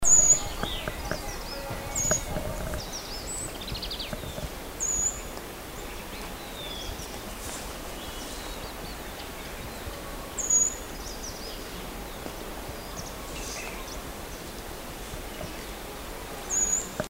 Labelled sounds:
Bar-tailed Treecreeper (Certhia himalayana)
- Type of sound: call
- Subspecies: himalayana
- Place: Bhowali, Uttarakhand, India
- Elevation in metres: 1800
- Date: 2011-02-28
- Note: Quite a high pitched single note